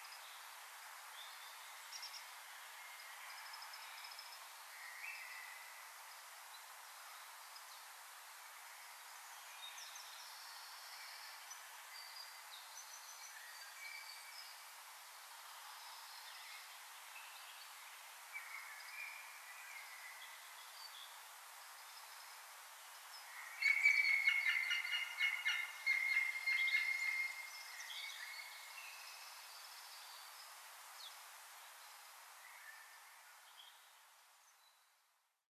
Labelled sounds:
Grey-headed Woodpecker (Picus canus)